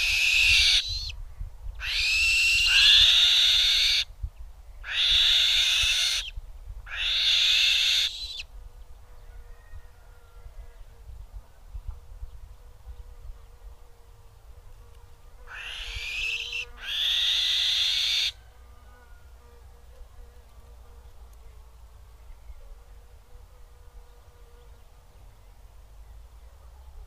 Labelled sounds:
Black-winged Kite (Elanus caeruleus)
- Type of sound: begging call